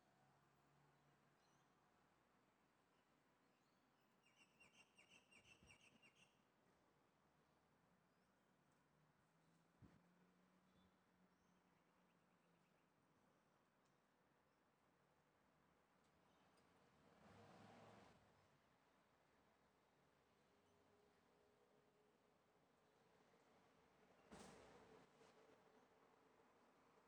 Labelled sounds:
Common Myna (Acridotheres tristis)
- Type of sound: song